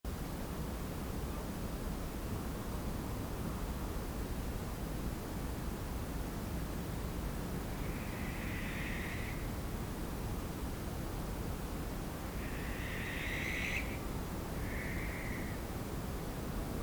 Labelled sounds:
Western Barn Owl (Tyto alba)
- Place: Lörrach, Freiburg, Baden-Württemberg, Germany
- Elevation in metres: 280
- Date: 2021-04-10 23:50
- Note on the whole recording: suburbs good weather conditions recording device Sony PCM A10 no filtering